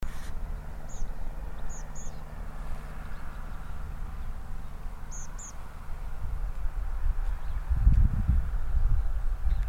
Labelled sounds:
Tree Pipit (Anthus trivialis)
- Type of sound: flight call
- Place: Lachen, March, Schwyz, Switzerland
- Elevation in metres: 420
- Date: 2015-10-05 11:00